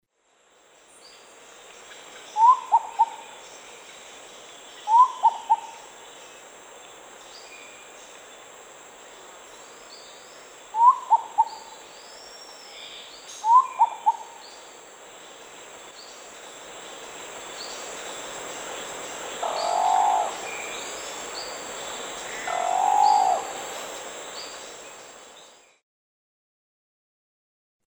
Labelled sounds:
Dusky Pigeon (Patagioenas goodsoni)
- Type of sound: call, song
- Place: Esmeraldas: Playa de Oro, village and vicinity, Río Santiago, Ecuador
- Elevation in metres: 120
- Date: 1997-11-27